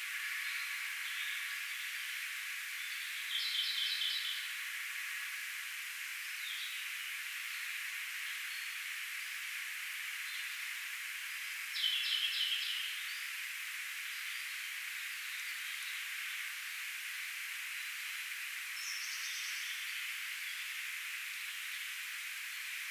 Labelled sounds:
Siberian Blue Robin (Larvivora cyane)
- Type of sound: song